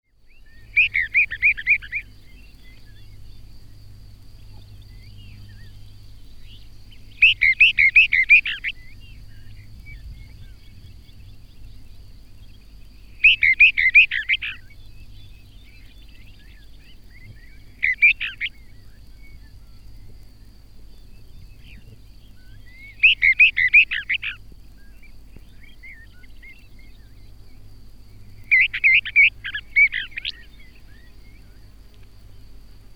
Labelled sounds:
Western Orphean Warbler (Curruca hortensis)
- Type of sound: song
- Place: Nantoux, Côte-d'Or, Burgandy, France
- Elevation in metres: 320
- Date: 1983-05-08 07:00